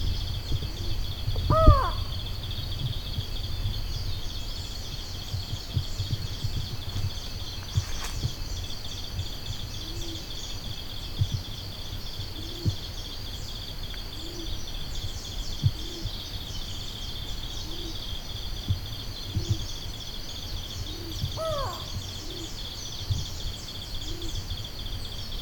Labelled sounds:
Giant Scops Owl (Otus gurneyi)
- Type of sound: song
- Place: Cinchona Research Station, Lantapan, Bukidnon, Northern Mindanao, Philippines
- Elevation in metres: 1200
- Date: 2016-08-15 04:30
- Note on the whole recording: Bird calling near roosting site close to dawn